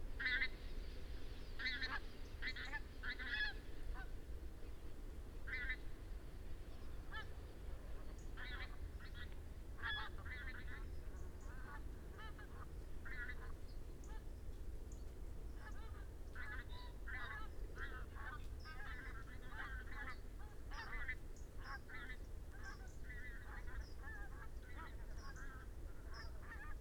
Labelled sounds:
Pink-footed Goose (Anser brachyrhynchus)